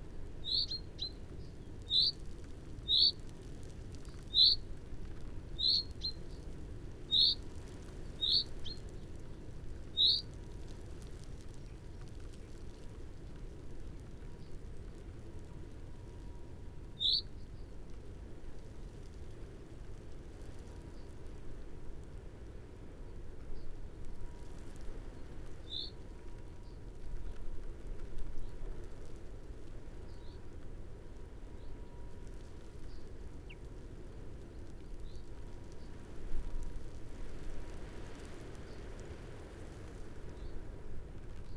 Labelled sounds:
Common Chaffinch (Fringilla coelebs)
- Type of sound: call